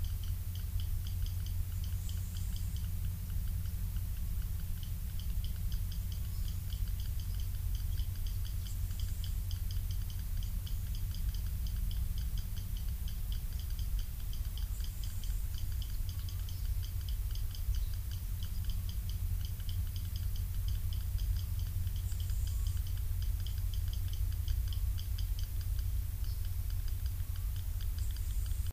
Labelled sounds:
Yellow Rail (Coturnicops noveboracensis)
- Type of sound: song